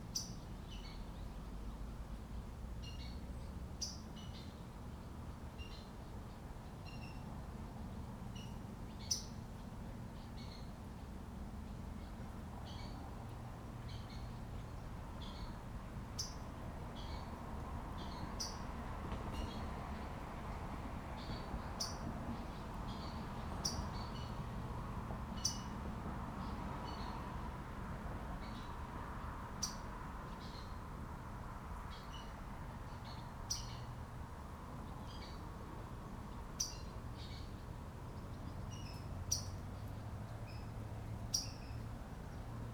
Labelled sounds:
Northern Waterthrush (Parkesia noveboracensis)
- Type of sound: call
- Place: Arcata, Humboldt County, California, United States
- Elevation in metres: 10
- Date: 2015-08-28 19:35